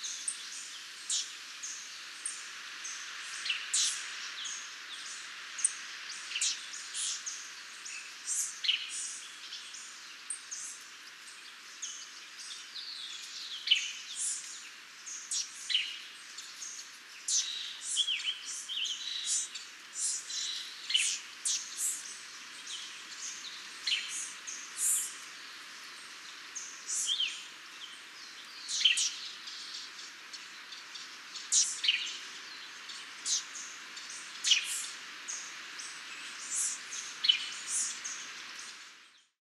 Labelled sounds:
Silver-throated Tanager (Tangara icterocephala)
- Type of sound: call